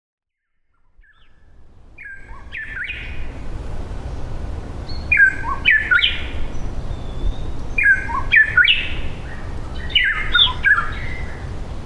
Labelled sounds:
Rosy Thrush-tanager (Rhodinocichla rosea)
- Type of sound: song
- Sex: female, male
- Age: adult
- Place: Metropolitan Park, Panama city, Panama
- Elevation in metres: 100
- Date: 2016-10-28 08:20